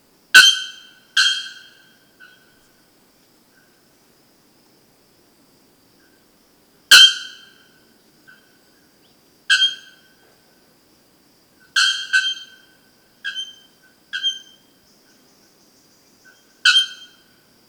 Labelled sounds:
Bare-throated Bellbird (Procnias nudicollis)